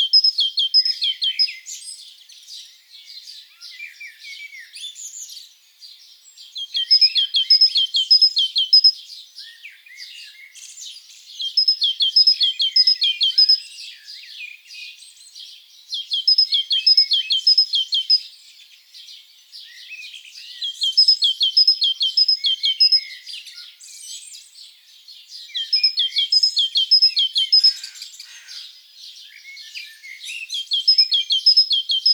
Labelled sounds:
Great Tit (Parus major)
- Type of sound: song